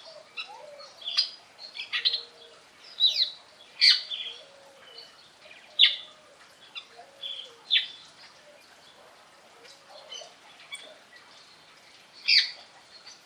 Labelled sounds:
Variable Oriole (Icterus pyrrhopterus)